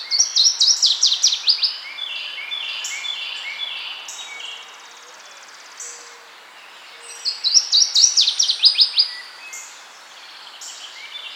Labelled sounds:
Northern Waterthrush (Parkesia noveboracensis)